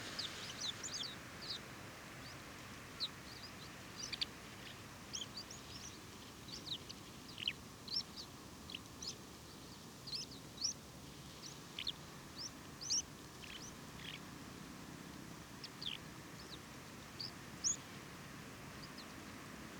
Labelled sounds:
Lapland Longspur (Calcarius lapponicus)
- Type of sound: alarm call, flight call, descending call
- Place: Arrondissement d'Abbeville (near Fort-Mahon-Plage), Somme, Hauts-de-France, France
- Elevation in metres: 10
- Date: 2023-02-04 14:00